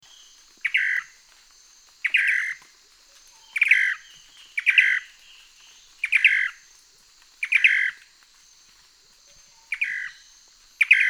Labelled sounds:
Blue-backed Manakin (Chiroxiphia pareola)
- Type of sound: song
- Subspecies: napensis
- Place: Yasuní Research Station, Parque Nacional Yasuní, Orellana, Ecuador
- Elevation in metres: 250
- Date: 2011-01-07 07:30
- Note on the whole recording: song? from two adult plumages males